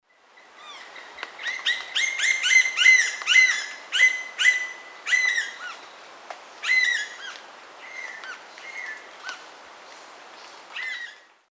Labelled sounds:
Subtropical Cacique (Cacicus uropygialis)
- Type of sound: call
- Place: Napo: 'Cabañas San Isidro', 1-2 km SW Cosanga, Ecuador
- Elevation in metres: 2050